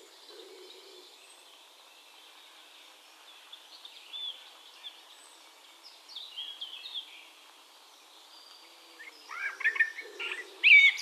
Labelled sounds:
Common Blackbird (Turdus merula)
- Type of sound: song